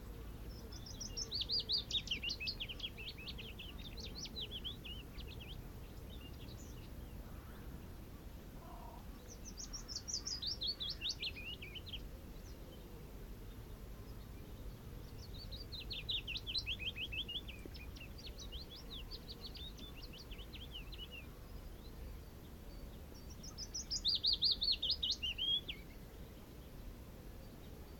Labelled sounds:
Willow Warbler (Phylloscopus trochilus)
- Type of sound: song
- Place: Region Hannover (near Uetze), Niedersachsen, Germany
- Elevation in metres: 60
- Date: 2021-04-30 20:30